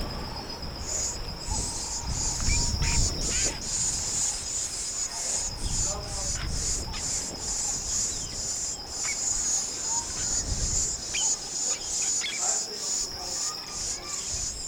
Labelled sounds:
Black-capped Social Weaver (Pseudonigrita cabanisi)
- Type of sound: call